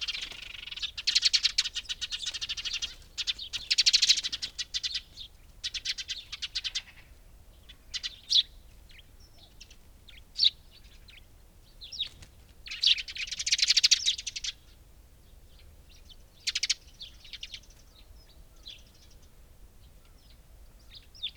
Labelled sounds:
Eurasian Tree Sparrow (Passer montanus)
- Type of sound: call